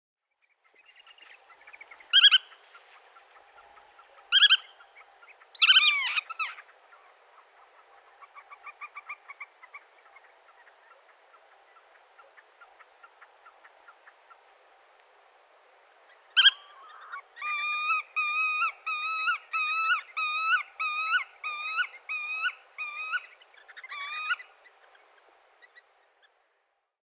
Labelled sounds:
Black-tailed Godwit (Limosa limosa)
- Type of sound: call
- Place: Gmina Szreńsk (near Przychód), Mława County, Masovian Voivodeship, Poland
- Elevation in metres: 110
- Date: 2015-05-04 21:30